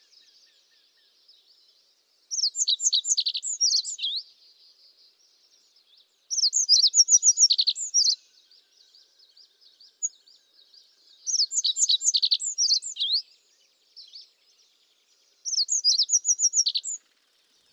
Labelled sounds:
Olive-backed Pipit (Anthus hodgsoni)